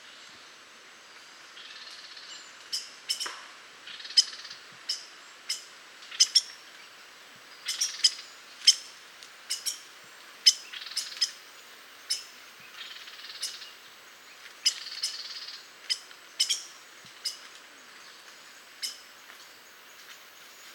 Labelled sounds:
Blue-black Grosbeak (Cyanoloxia cyanoides)
- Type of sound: call